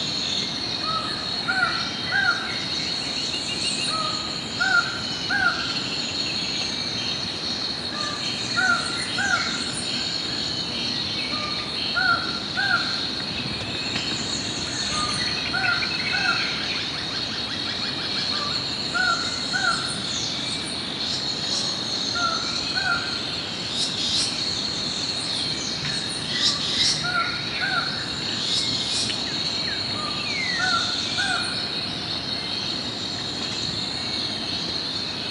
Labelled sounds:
Lined Forest Falcon (Micrastur gilvicollis)
- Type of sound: song